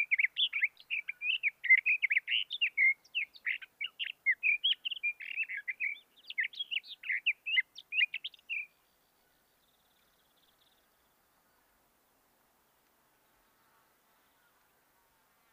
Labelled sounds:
Sage Thrasher (Oreoscoptes montanus)
- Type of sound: song